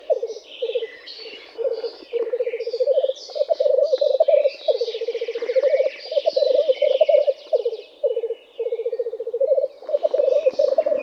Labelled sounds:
Black Grouse (Lyrurus tetrix)
- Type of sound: song
- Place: Parc naturel régional du Vercors (near Lans-en-Vercors), Isere, Auvergne-Rhône-Alpes, France
- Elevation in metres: 1700
- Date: 2022-05-26 07:00